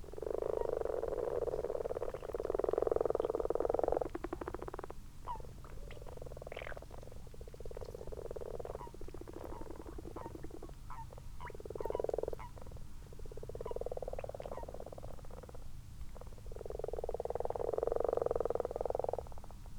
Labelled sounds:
Common Frog (Rana temporaria)
- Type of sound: advertisement call